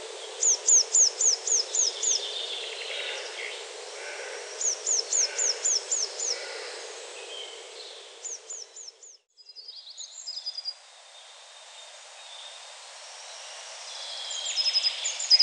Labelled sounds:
Eurasian Blue Tit (Cyanistes caeruleus)
- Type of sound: song